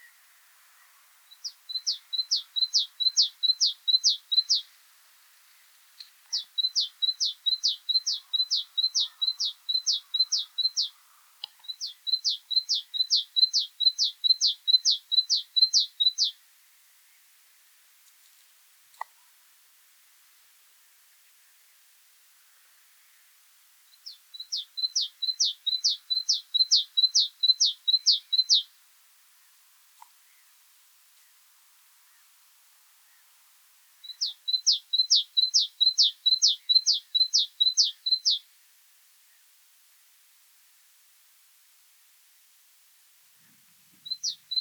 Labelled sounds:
Great Tit (Parus major)
- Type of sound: song